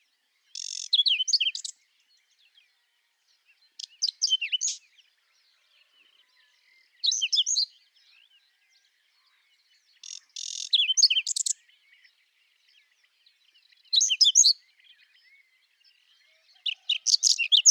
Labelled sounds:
Whinchat (Saxicola rubetra)
- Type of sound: song
- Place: Soulaire-et-Bourg, Maine-et-Loire, Pays de la Loire, France
- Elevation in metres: 20
- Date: 2019-05-26 04:00